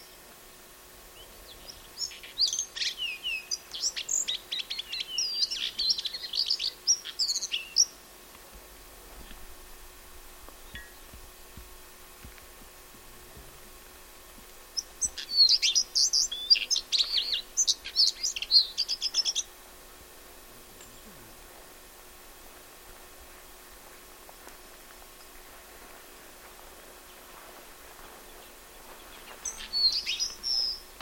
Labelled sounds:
Przevalski's Redstart (Phoenicurus alaschanicus)
- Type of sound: song